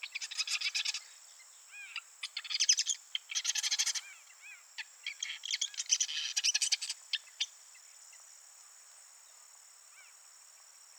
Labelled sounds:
Marsh Wren (Cistothorus palustris)
- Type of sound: subsong